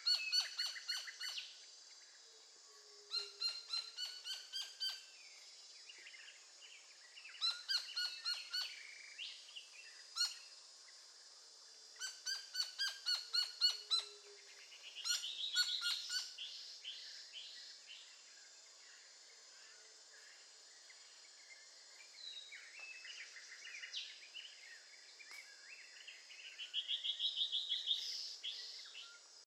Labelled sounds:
Canyon Wren (Catherpes mexicanus)